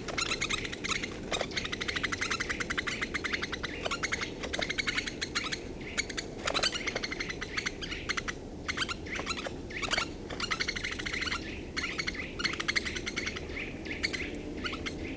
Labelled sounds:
Lesser Spotted Woodpecker (Dryobates minor)